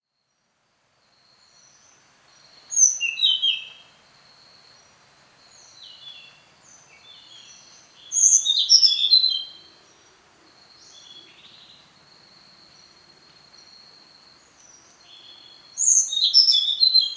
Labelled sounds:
Hainan Blue Flycatcher (Cyornis hainanus)
- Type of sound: song
- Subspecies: hainanus
- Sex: female
- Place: Sabsadao Station, Thablan National Park, Thailand
- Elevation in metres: 280
- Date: 2015-11-21 08:00
- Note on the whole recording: Same individual as XC294143. Male can be heard in background